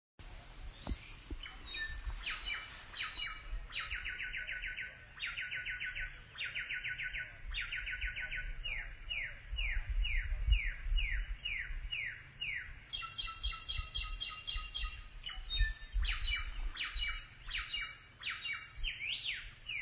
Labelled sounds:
Bare-throated Whistler (Pachycephala nudigula)
- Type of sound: song
- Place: Langke Rembong, Manggarai, Nusa Tenggara Timur, Indonesia
- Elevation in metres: 1700
- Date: 2018-10-03 06:10